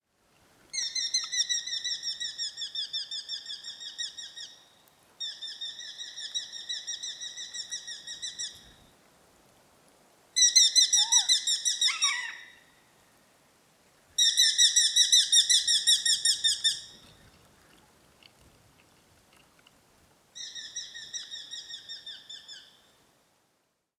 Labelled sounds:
Eurasian Hobby (Falco subbuteo)
- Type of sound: call
- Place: Överrödå, Umeå, Västerbottens län, Sweden
- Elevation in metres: 280
- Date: 2021-07-26 08:00